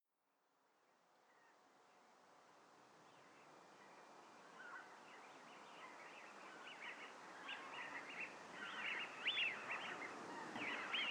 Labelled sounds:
Eurasian Wigeon (Mareca penelope)
- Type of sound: flight call
- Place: Arnhem, Arnhem, Gelderland, Netherlands
- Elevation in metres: 10
- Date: 2018-03-26 19:51
- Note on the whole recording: The greater White fronted Geese are very prominent and not really background-species